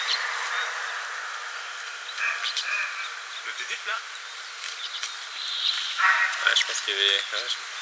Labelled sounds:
Common Redpoll (Acanthis flammea)
- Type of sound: flight call
- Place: Kabansky District, Buryatia, Russian Federation
- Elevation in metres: 440
- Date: 2019-06-26 05:00